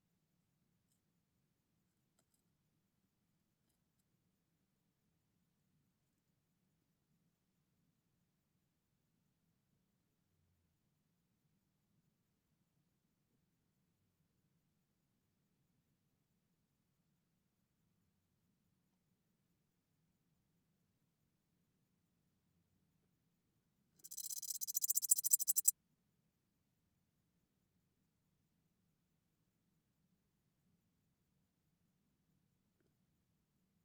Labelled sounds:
Pholidoptera littoralis
- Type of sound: calling song